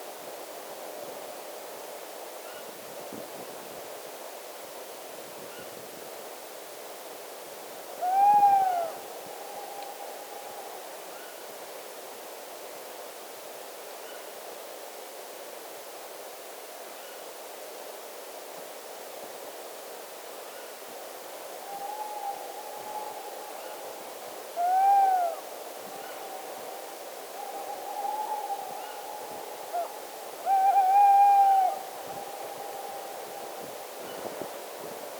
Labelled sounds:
Tawny Owl (Strix aluco)